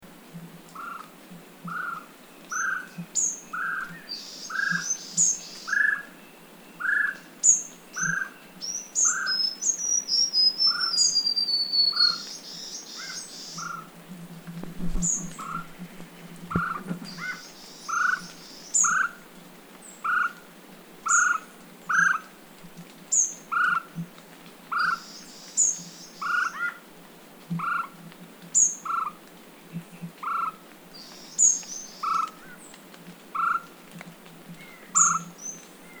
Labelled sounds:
Rufous-tailed Antthrush (Chamaeza ruficauda)
- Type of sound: call
- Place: Serra do Lopo, Extrema, Minas Gerais State, Brazil
- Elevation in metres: 1600
- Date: 2013-03-30 06:30